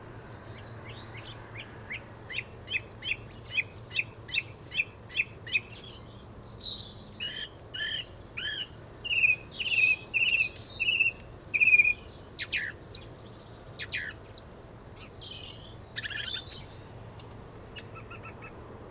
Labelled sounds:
Song Thrush (Turdus philomelos)
- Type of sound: song
- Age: adult
- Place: Plélan-le-Grand, Ille-et-Vilaine, Bretagne, France
- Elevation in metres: 140
- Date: 2021-02-28 15:53